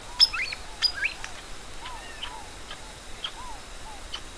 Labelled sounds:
Groove-billed Ani (Crotophaga sulcirostris)
- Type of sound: call
- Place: Boca del Cielo, Chiapas, Mexico
- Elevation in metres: 0
- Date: 2001-03-17 10:00
- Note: ID certainty 100%. (Archiv. tape 123 side B track 37 seq. A)